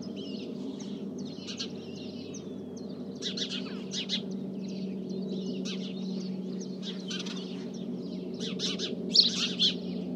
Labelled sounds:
House Sparrow (Passer domesticus)